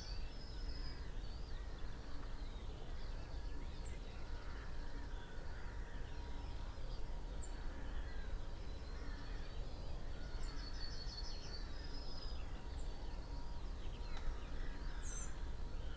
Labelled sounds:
Carrion Crow (Corvus corone)